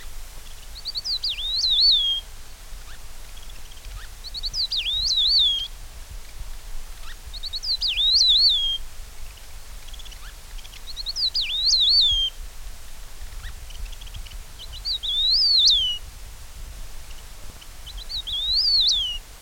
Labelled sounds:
Aberrant Bush Warbler (Horornis flavolivaceus)
- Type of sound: song
- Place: Darjeeling, Darjeeling, West Bengal, India
- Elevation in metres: 2400
- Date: 1989-05-15 09:50